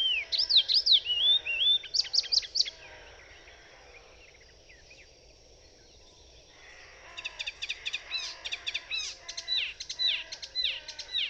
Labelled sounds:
Icterine Warbler (Hippolais icterina)
- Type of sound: song